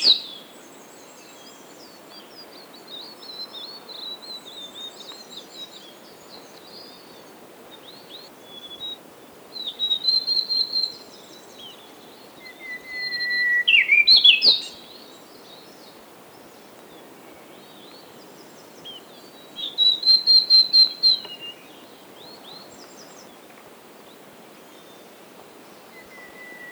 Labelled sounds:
Philippine Bush Warbler (Horornis seebohmi)